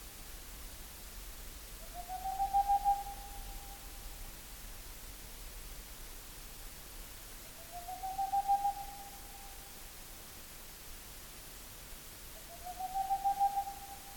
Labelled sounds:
Boreal Owl (Aegolius funereus)
- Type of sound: song